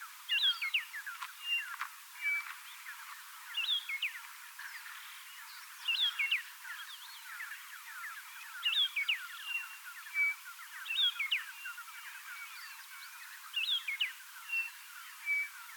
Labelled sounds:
White-browed Scrub Robin (Cercotrichas leucophrys)
- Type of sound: call
- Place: Ngorongoro, Arusha Region, Tanzania
- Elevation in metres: 1500
- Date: 2018-06-11 07:00
- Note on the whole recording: Inside the camp. sounds a bit like XC439855 Id probability >80%